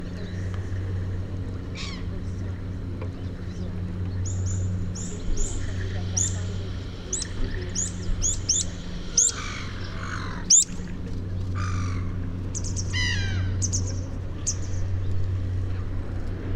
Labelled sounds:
European Rock Pipit (Anthus petrosus)
- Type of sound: flight call
- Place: Cobh, Cork, County Cork, Ireland
- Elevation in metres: 0
- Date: 2020-12-30 09:30